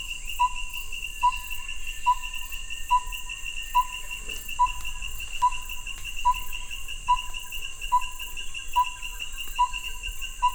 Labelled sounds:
Red-rumped Tinkerbird (Pogoniulus atroflavus)
- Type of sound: song